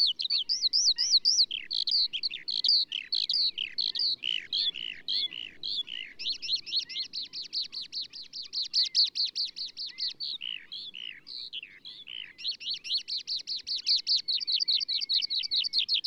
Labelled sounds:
Eurasian Skylark (Alauda arvensis)
- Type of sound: song